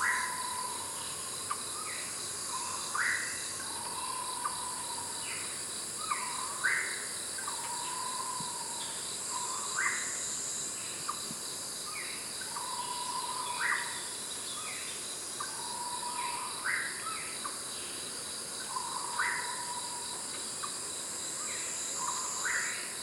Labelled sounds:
Taiwan Scimitar Babbler (Pomatorhinus musicus)
- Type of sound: call